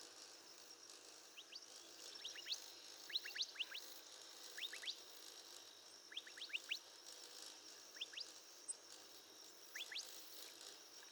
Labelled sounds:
Curve-billed Thrasher (Toxostoma curvirostre)
- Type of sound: call